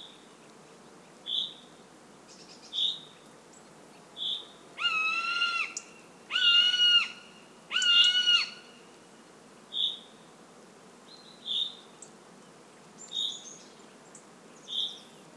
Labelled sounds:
Common Buzzard (Buteo buteo)
- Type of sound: begging call